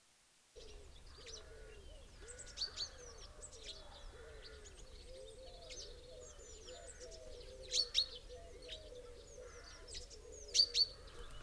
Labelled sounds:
Common Chaffinch (Fringilla coelebs)
- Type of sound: call
- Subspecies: coelebs
- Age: adult
- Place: Ryedale District, (near Helperthorpe), North Yorkshire, England, United Kingdom
- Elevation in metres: 80
- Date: 2021-01-31 08:22
- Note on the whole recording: Chaffinch call ... dpa 4060s to twigs to Zoom H5 ... not edited ... background noise